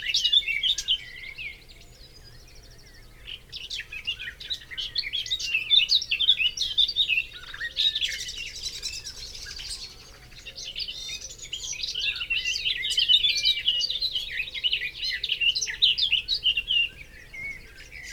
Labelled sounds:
Garden Warbler (Sylvia borin)
- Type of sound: song